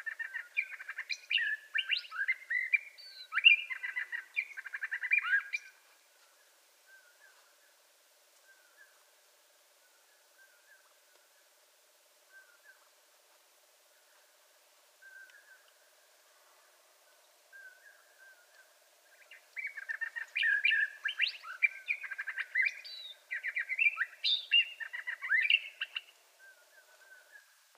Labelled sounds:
Curve-billed Thrasher (Toxostoma curvirostre)
- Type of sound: dawn song